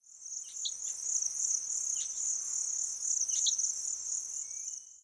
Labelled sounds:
Ortolan Bunting (Emberiza hortulana)
- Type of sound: call
- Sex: female
- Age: adult
- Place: Jakhaly-Sapu ricefields, Gambia
- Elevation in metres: 0
- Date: 2023-11-24 10:30
- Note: High Pass filter used. Found by our fantastic guide Burama Keita, together identified. Thrilling to find such a rarity and being one of my favourite European species. Probably only the third confirmed sighting in The Gambia